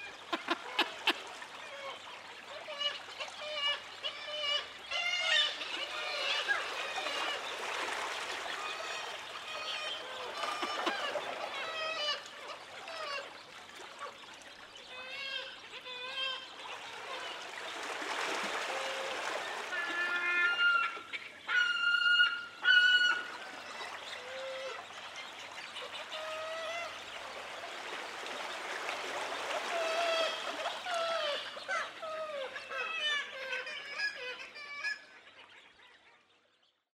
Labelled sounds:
Black-legged Kittiwake (Rissa tridactyla)